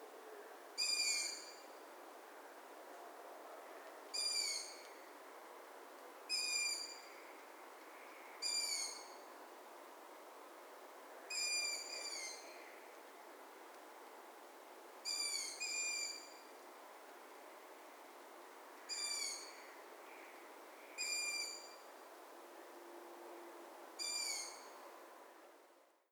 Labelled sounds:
Long-eared Owl (Asio otus)
- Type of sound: begging call